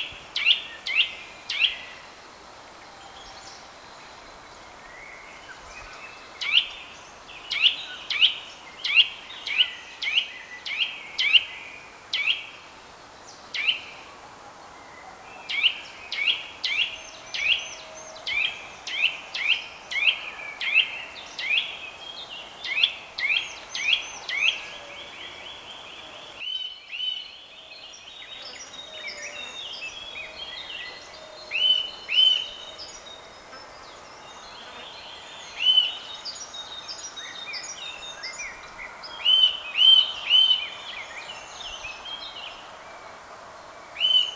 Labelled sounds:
Eurasian Nuthatch (Sitta europaea)